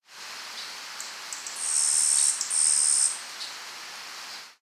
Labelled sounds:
Yellow-browed Sparrow (Ammodramus aurifrons)